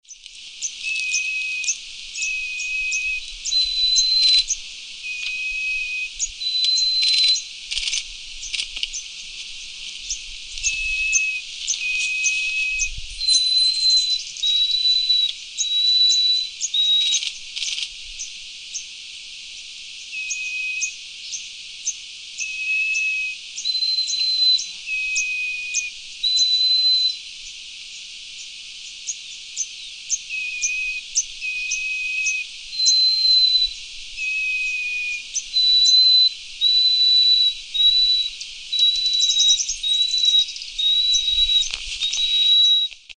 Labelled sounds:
Paramo Seedeater (Catamenia homochroa)
- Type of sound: song
- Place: Sabana Rubia, Perijá, mpio. Manaure, depto. Cesar, Colombia
- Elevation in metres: 2900
- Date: 2019-09-11 07:00